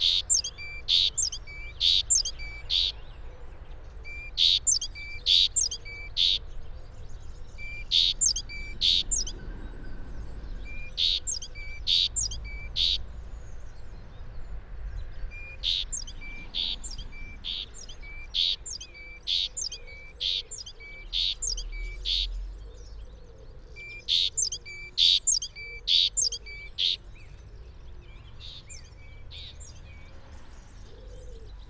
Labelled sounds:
Great Tit (Parus major)
- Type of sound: call
- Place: Ryedale District (near Helperthorpe), North Yorkshire, England, United Kingdom
- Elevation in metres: 80
- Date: 2018-02-22 06:25